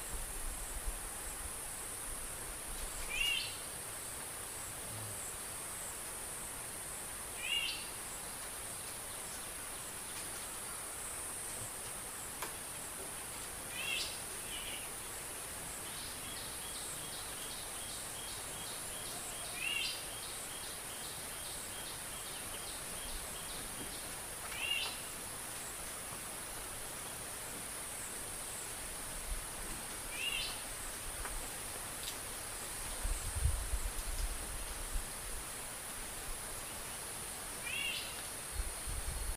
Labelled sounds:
Grey-eyed Bulbul (Iole propinqua)
- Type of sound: call